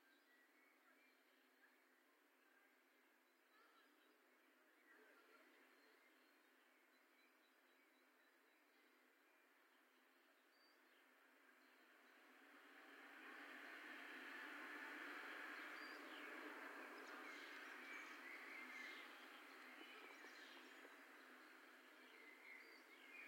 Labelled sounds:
Common Blackbird (Turdus merula)